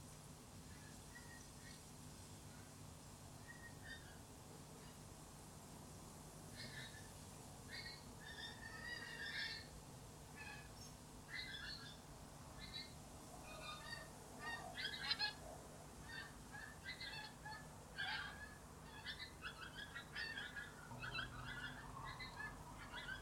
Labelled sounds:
Pink-footed Goose (Anser brachyrhynchus)
- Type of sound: nocturnal flight call
- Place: Jarrow, County Durham, Great Britain, United Kingdom
- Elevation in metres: 30
- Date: 2021-09-19 21:44